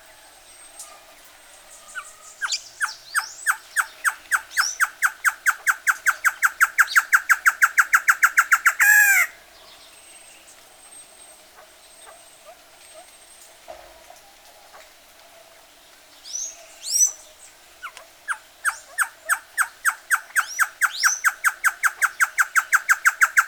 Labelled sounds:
Great Antshrike (Taraba major)
- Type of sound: song